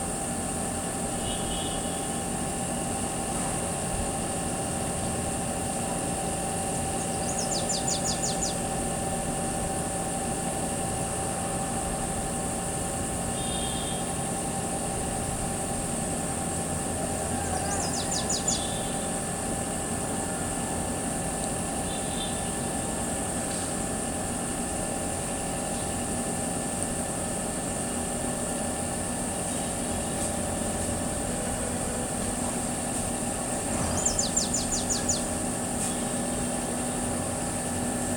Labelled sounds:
Olive-bellied Sunbird (Cinnyris chloropygius)
- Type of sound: call